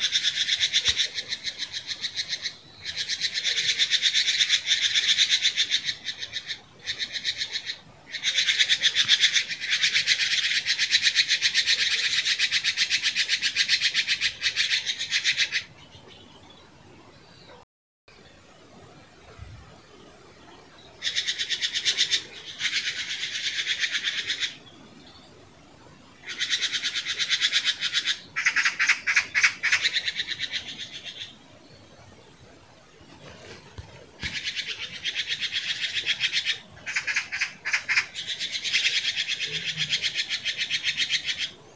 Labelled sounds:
Red-billed Blue Magpie (Urocissa erythroryncha)
- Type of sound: alarm call